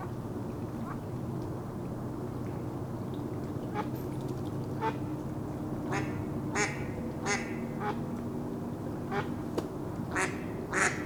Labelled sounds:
Mallard (Anas platyrhynchos)
- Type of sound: call